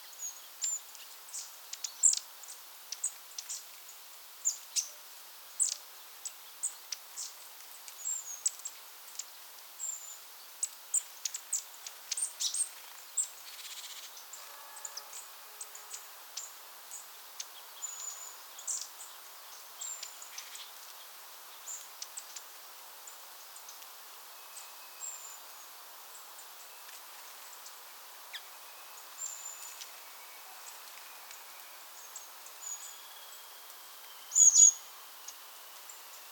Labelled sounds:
Silver-throated Bushtit (Aegithalos glaucogularis)